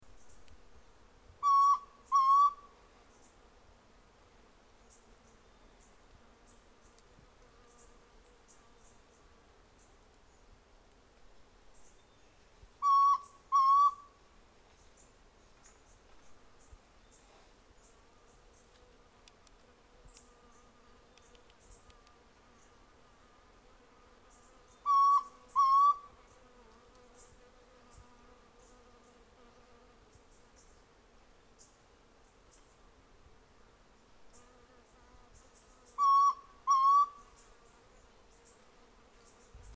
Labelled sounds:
White-throated Antpitta (Grallaria albigula)
- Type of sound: song
- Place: Calilegua NP, Argentina
- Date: 2009-10-18